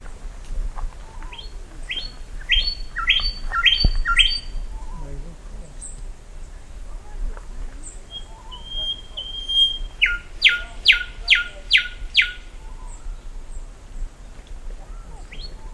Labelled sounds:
Rusty-breasted Whistler (Pachycephala fulvotincta)
- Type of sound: song
- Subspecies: fulvotincta
- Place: Komodo Island National Park, Loh Liang, Indonesia
- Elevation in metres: 10
- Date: 2015-07-29 10:30